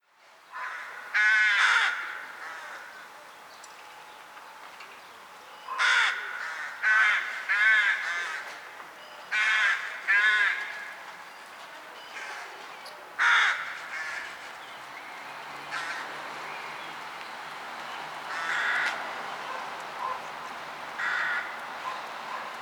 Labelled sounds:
Rook (Corvus frugilegus)
- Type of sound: call
- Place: Tychy, Tychy, śląskie, Poland
- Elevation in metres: 260
- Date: 2019-04-08 14:00
- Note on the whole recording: Calls from nesting colony. City greenery, high pass filter 800 Hz, ZOOM H1n